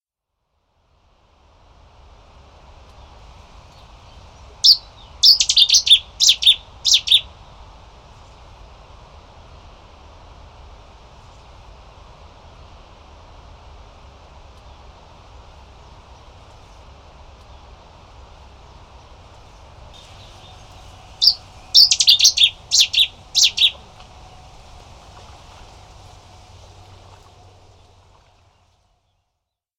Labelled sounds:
Cetti's Warbler (Cettia cetti)
- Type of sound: song
- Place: Iseo, Provincia di Brescia, Lombardia, Italy
- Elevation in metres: 190
- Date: 2021-05-26 07:44